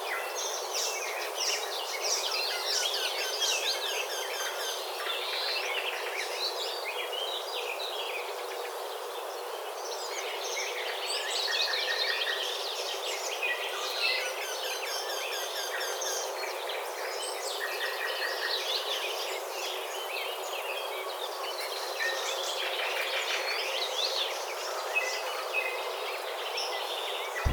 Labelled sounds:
Eurasian Wryneck (Jynx torquilla)
- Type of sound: song